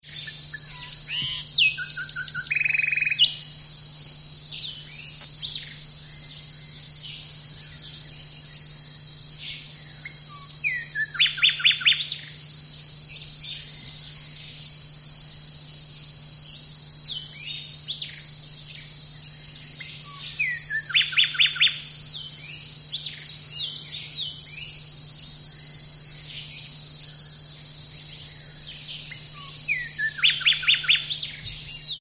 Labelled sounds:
Sinaloa Wren (Thryophilus sinaloa)
- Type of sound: song
- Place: Estacion biologica de Chamela, Jalisco, Mexico
- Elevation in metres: 88
- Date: 2010-07-13 9:30
- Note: Newly-adopted genus Thryophilus; see Mann et al. (2009) Behaviour 146: 1-43. Bird in sight, singing from a high perch. Dry tropical forest. Videotaped